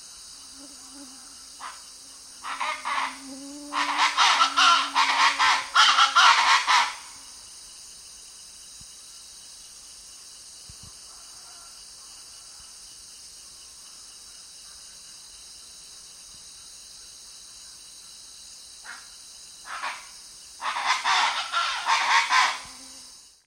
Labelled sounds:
Chaco Chachalaca (Ortalis canicollis)